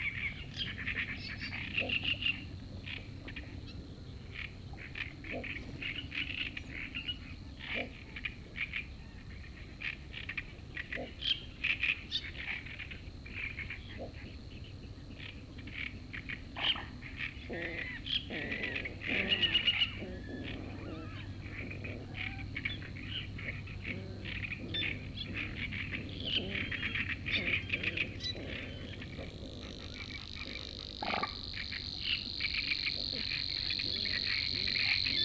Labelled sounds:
Great Reed Warbler (Acrocephalus arundinaceus)
- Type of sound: song